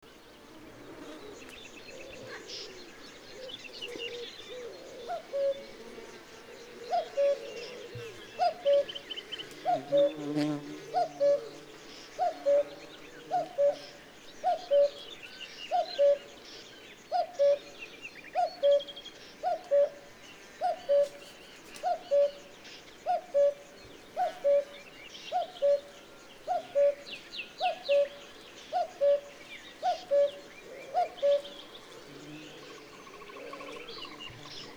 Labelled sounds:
Common Cuckoo (Cuculus canorus)
- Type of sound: song
- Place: Kakheti, Georgia
- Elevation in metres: 380
- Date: 2009-06-01 11:00